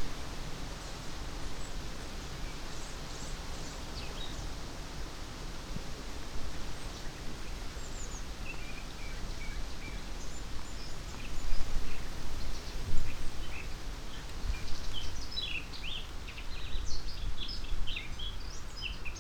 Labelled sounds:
Eurasian Blackcap (Sylvia atricapilla)